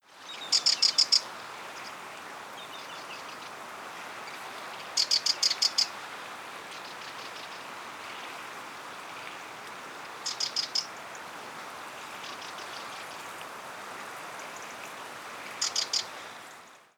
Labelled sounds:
Sardinian Warbler (Curruca melanocephala)
- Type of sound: call
- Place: Yumurtalık Lagünleri Milli Parkı (Halep çamı ormanı), Adana, Turkey
- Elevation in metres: 0
- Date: 2020-12-14 07:45
- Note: High-pass filtered (1250Hz, 6dB). d100 + clippy em272 stereo